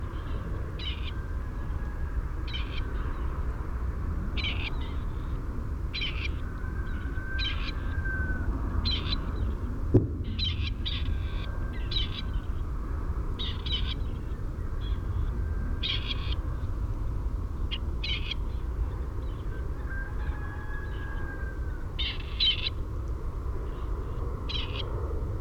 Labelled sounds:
Grey Partridge (Perdix perdix)
- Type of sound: call, flight call
- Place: Ryedale (near West Lutton), North Yorkshire, England, United Kingdom
- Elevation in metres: 100
- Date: 2009-01-20
- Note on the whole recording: Grey partridge call and flight call ... not filtered ... parabolic ... traffic noise